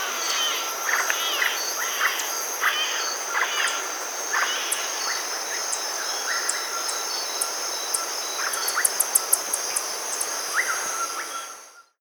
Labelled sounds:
Yellow-bellied Tanager (Ixothraupis xanthogastra)
- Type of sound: call, flight call
- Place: Reserva Natural La Isla Escondida, Orito, Putumayo, Colombia
- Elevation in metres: 850
- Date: 2020-12-05 17:45
- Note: flight calls at the end